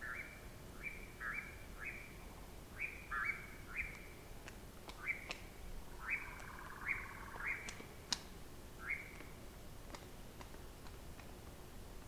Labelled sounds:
European Nightjar (Caprimulgus europaeus)